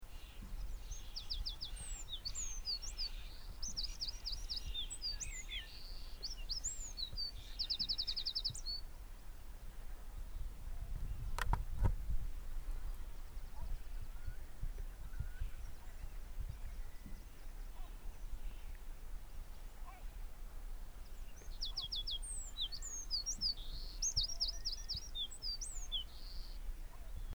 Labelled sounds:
Eurasian Wren (Troglodytes troglodytes)
- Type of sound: song
- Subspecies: zetlandicus
- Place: Houbie, Shetland Islands, Scotland, United Kingdom
- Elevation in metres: 0
- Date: 2022-06-05 05:30
- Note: Two song phrases from bird at top of low cliff